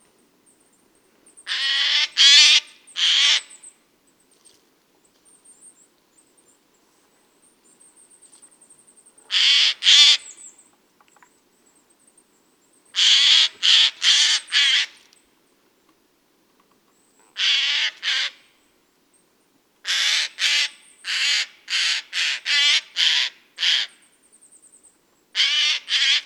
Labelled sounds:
Eurasian Jay (Garrulus glandarius)
- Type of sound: call